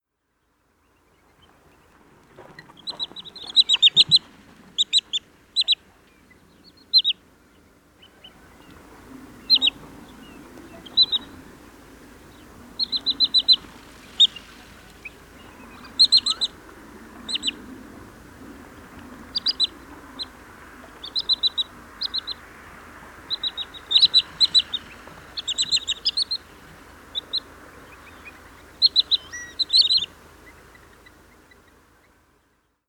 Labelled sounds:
Wood Sandpiper (Tringa glareola)
- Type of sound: alarm call, flight call
- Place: Isola della Scala, Verona, Veneto, Italy
- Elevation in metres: 30
- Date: 2015-04-26 12:00